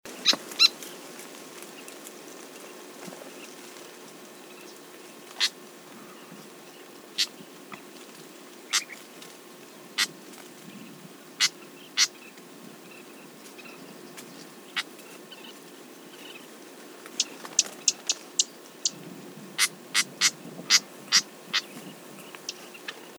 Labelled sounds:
Malaysian Pied Fantail (Rhipidura javanica)
- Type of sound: call
- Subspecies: longicauda
- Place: Chhrieave, nr Siem Reap, Cambodia
- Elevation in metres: 10
- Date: 2013-03-13 09:10